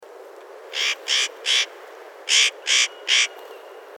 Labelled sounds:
Spotted Nutcracker (Nucifraga caryocatactes)
- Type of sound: call
- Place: Near NP Kandinsky Lakes, Khanty-Mansiyskiy Autonomous Okrug, Russia, Russian Federation
- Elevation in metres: 100
- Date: 2009-06-18 13:05
- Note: Bird seen, bird perched